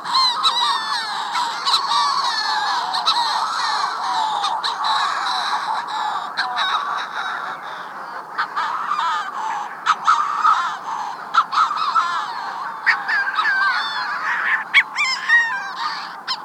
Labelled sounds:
Manx Shearwater (Puffinus puffinus)